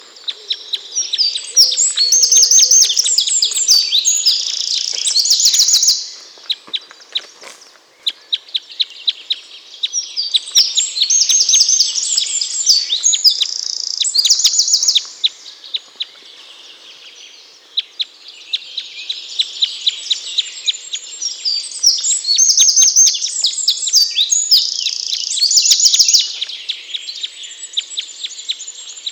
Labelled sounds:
Red Crossbill (Loxia curvirostra)
- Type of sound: call
- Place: Gambaiseuil, Yvelines, Île-de-France, France
- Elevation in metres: 150
- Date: 2020-07-19 07:00